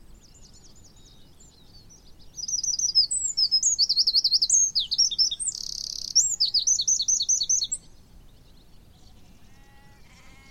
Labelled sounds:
Eurasian Wren (Troglodytes troglodytes)
- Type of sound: song
- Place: Inishbofin, County Galway, Ireland
- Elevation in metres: 10
- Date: 2014-06-16 04:30